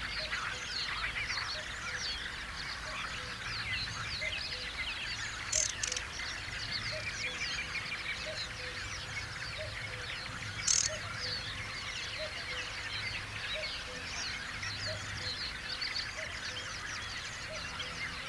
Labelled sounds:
Sedge Warbler (Acrocephalus schoenobaenus)
- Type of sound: alarm call